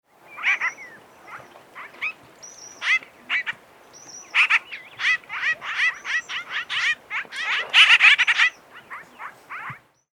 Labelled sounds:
White-winged Grosbeak (Mycerobas carnipes)
- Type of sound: call
- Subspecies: carnipes
- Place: Gangri Tokar (near Shukseb), Lasa Shi, Xizang Zizhiqu, China
- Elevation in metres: 4600
- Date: 2020-10-11 10:00